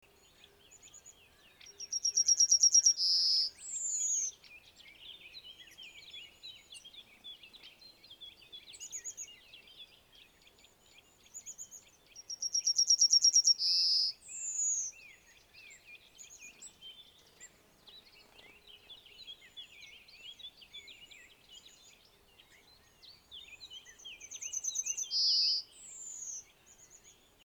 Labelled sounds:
Yellowhammer (Emberiza citrinella)
- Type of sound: song
- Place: St Guillaume, France
- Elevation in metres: 820
- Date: 2011-06-15 8:00